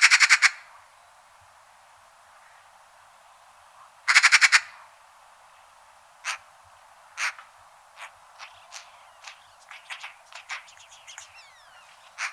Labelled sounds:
Eurasian Magpie (Pica pica)